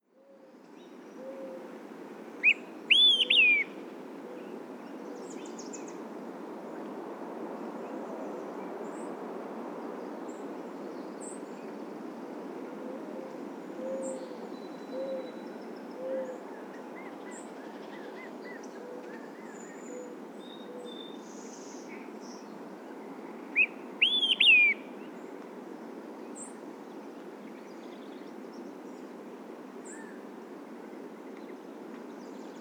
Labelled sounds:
Olive-sided Flycatcher (Contopus cooperi)
- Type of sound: song
- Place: Atascadero, Cerro Alto Campground, San Luis Obispo County, California, United States
- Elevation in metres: 300
- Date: 2020-04-25 09:03